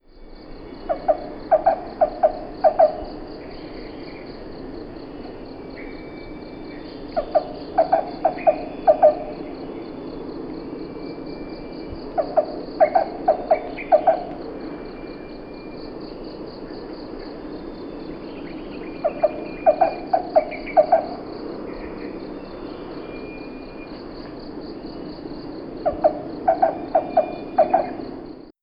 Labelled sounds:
Black-banded Barbet (Psilopogon javensis)
- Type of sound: song
- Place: Carita, Pandeglang, Banten, Indonesia
- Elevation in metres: 260
- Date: 2015-11-29 07:00